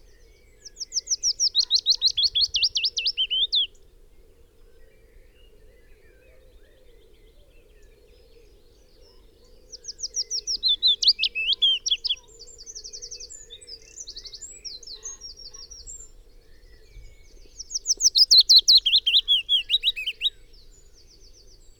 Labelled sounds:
Willow Warbler (Phylloscopus trochilus)
- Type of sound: song